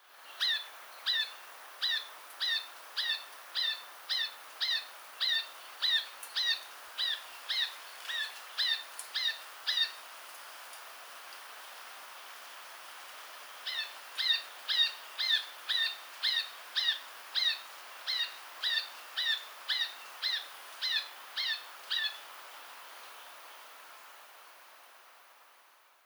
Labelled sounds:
Olive-breasted Greenbul (Arizelocichla kikuyuensis)
- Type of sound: call
- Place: Gatamaiyu Forest Reserve, Kiambu County, Kenya
- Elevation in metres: 2300
- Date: 2018-09-09 08:30